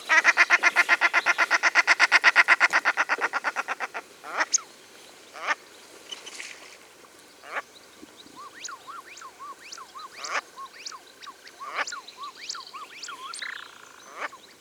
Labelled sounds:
Common Shelduck (Tadorna tadorna)
- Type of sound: alarm call, song
- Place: Île de Ré, France
- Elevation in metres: 0
- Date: 2019-05-12 08:00